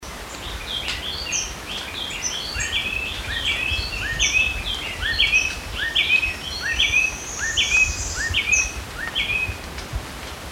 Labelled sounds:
Bar-winged Wood Wren (Henicorhina leucoptera)
- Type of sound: duet
- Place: Zamora-Chinchipe: Filo de Chumbiriatza, tepui 4.5 km SW Las Orchideas, above "Cabañas Yankuam", Nangaritza Valley, Ecuador
- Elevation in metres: 1550
- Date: 2007-04-02 10:02